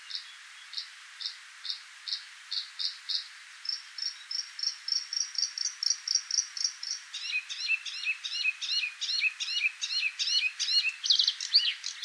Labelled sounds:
Bluethroat (Luscinia svecica)
- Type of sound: song